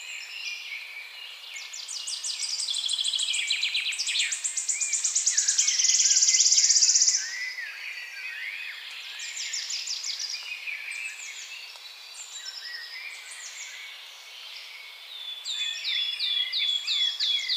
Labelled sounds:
Wood Warbler (Phylloscopus sibilatrix)
- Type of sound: song